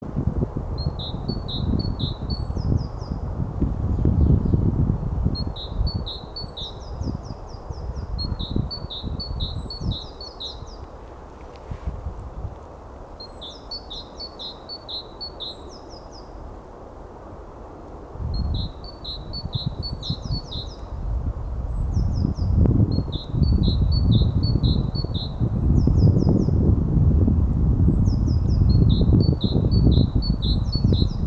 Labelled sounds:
Great Tit (Parus major)
- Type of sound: song
- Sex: male
- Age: adult
- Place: Cheboksary, Gorod Cheboksary, Chuvashia, Russian Federation
- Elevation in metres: 190
- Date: 2020-03-28 10:00